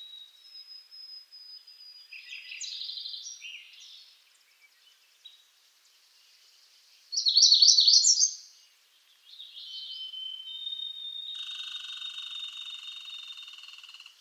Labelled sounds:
Magnolia Warbler (Setophaga magnolia)
- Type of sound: song